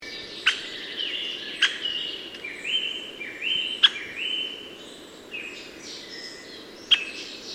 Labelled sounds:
White-backed Woodpecker (Dendrocopos leucotos)
- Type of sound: call
- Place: Bialowieza, Poland
- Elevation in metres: 170
- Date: 2012-05-19 00:00